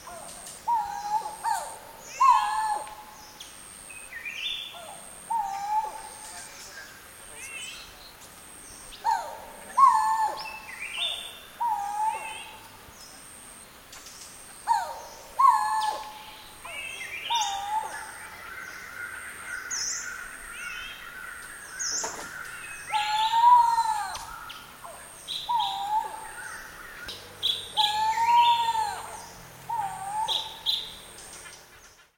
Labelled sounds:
Coral-billed Ground Cuckoo (Carpococcyx renauldi)